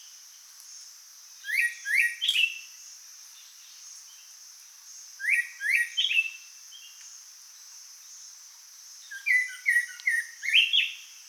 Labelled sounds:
Black-breasted Thrush (Turdus dissimilis)
- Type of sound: song